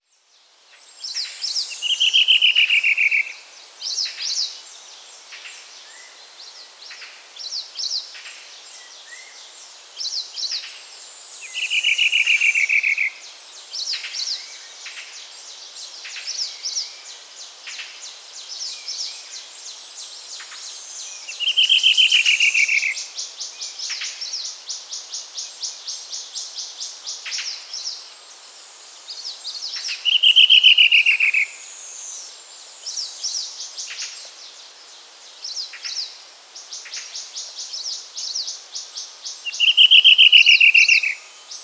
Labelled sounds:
Red-flanked Bluetail (Tarsiger cyanurus)
- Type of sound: song
- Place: 东灵山, Beijing, China
- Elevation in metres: 2010
- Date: 2023-05-28 11:15
- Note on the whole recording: male with female plumige, singing on top of trees and frequently flying out to get insects. song of the T.c.albocoeruleus, not recognized by IOC, but with significant vocal difference compared to the red-flanked bluetails breeding in siberia. the subspecies is now already considered as a seperate species by most. mainly breeding in middle-weastern China, a small polulation is found here in high-altitude forests on Mt.Ling in west Beijing too